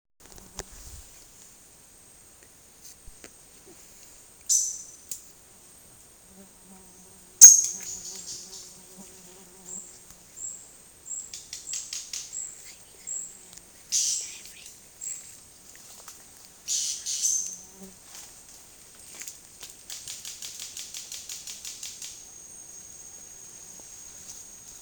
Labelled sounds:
Red-capped Manakin (Ceratopipra mentalis)
- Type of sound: call
- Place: Mutatá, Antioquia, Colombia
- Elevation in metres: 220
- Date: 2019-11-23 13:00